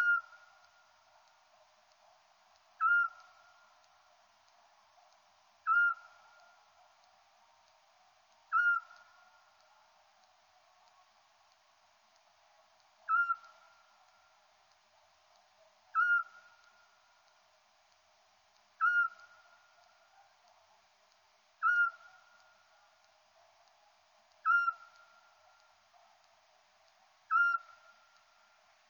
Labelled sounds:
Eurasian Scops Owl (Otus scops)
- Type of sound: song